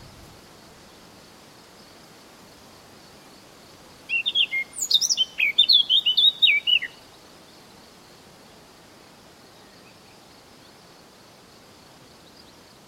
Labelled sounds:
Eurasian Blackcap (Sylvia atricapilla)
- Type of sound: song